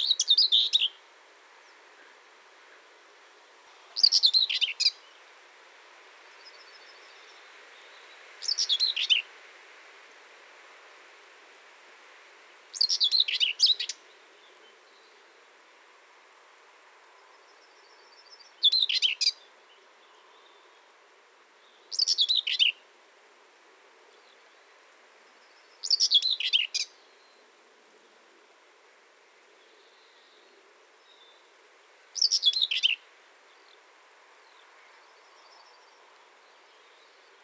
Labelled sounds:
Common Whitethroat (Curruca communis)
- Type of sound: song